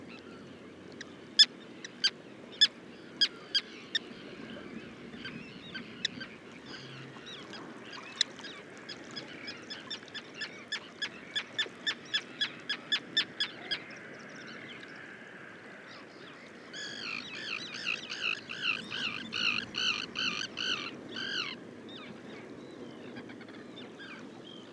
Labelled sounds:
Common Tern (Sterna hirundo)
- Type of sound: call
- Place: Ireland (near Tacumshane), Wexford, County Wexford, Ireland
- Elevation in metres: 0
- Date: 2021-05-25 13:00